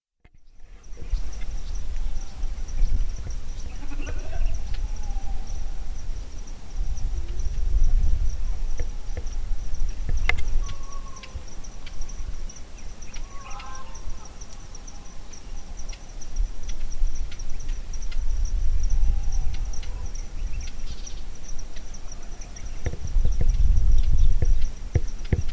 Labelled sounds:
Lesser Whitethroat (Curruca curruca)
- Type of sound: alarm call
- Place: Al Batinah North Governorate, Oman
- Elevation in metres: 480
- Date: 2014-10-03 06:30
- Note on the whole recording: One bird giving a 'takking' call, only 5m from where XC199097 was recorded. This is not they most frequent call given by birds wintering in the region ; those recorded in XC199097 are far more typical. However, this bird seemed identical in appearance to that recorded in XC199097. There is some doubt as to which taxa of Lesser Whitethroat winters in Oman and the UAE in large numbers; they are currently believed to be, on the whole, halimodendri rather than (as was formerly thought) minula